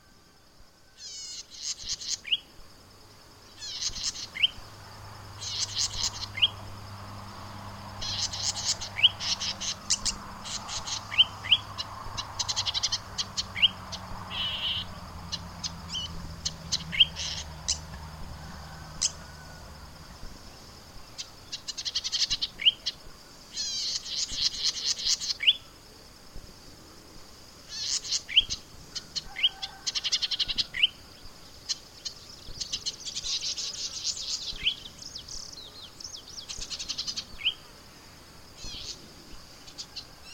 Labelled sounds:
Golden-headed Cisticola (Cisticola exilis)
- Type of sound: song
- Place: Jayapura, Papua, Indonesia
- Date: 2000-09-17 06:15